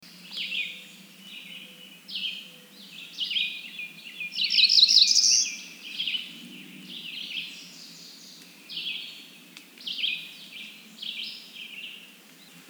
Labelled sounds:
Cerulean Warbler (Setophaga cerulea)
- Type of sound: song
- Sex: male
- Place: Timber Crest Rd, Nashville, Brown County, Indiana, United States
- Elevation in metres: 240
- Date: 2017-07-02 09:57
- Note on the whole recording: Same individual as XC378976